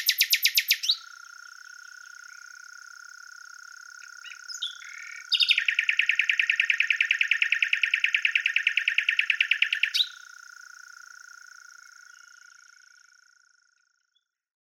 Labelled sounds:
Common Nightingale (Luscinia megarhynchos)
- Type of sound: song